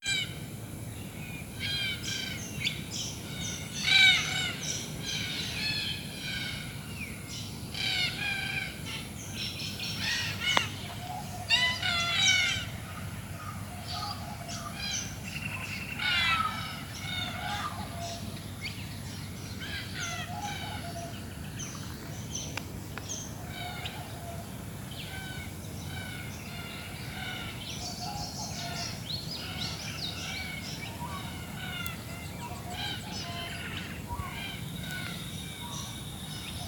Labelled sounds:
Red-tailed Black Cockatoo (Calyptorhynchus banksii)
- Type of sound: flight call
- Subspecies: banksii
- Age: adult
- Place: Charles Darwin University, Darwin Municipality, Northern Territory, Australia
- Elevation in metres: 10
- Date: 2021-04-30 06:50